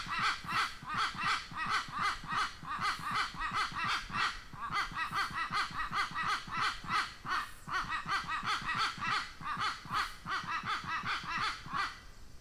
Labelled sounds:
Invisible Rail (Habroptila wallacii)